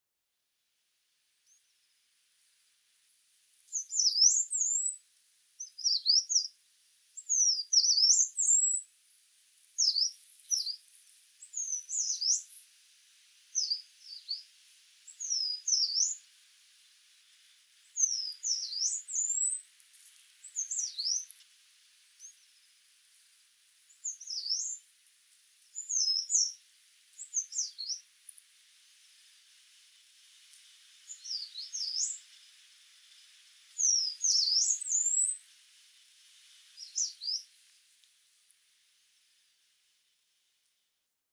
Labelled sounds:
Yellow-browed Warbler (Phylloscopus inornatus)
- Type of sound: song
- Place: Zwaag, Hoorn, Noord-Holland, Netherlands
- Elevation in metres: 0
- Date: 2015-04-17 10:40